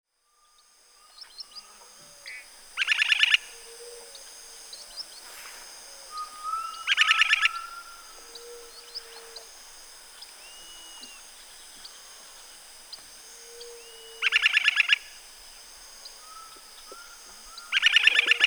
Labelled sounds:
Pied Plover (Hoploxypterus cayanus)
- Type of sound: canto
- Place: RPPN Canguçu - Ilha do Bananal, Brazil
- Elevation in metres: 160
- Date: 2019-09-17 18:20